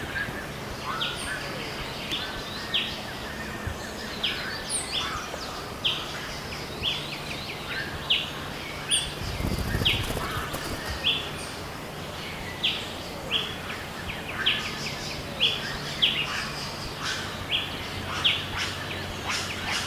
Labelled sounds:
Ruby-crowned Tanager (Tachyphonus coronatus)
- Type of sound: song
- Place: PP Urugua-i, Misiones, Argentina
- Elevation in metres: 320
- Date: 2018-12-03 06:30